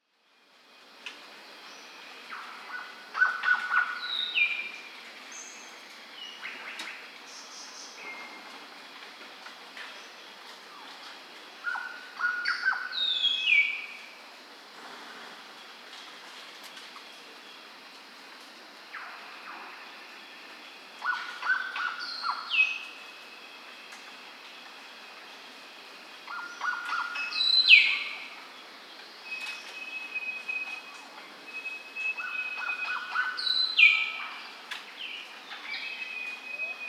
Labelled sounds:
Bower's Shrikethrush (Colluricincla boweri)
- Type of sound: song
- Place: Mt Lewis, Atherton Tableland, Qld, Australia
- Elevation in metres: 1000
- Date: 2017-01-19 10:30